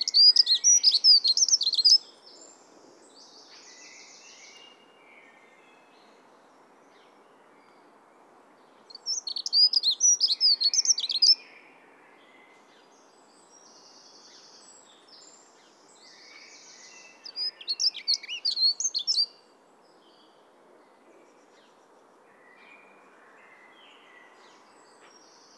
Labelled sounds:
Dunnock (Prunella modularis)
- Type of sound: song